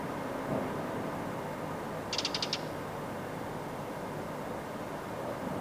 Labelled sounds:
Ring Ouzel (Turdus torquatus)
- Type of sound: call
- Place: Montpellier, Hérault, Occitanie, France
- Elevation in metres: 40
- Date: 2020-10-13 05:28
- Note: Recorded during a NFC session at around 05h30 in the city of Montpellier (zone with gardens and trees). Possibly a migrant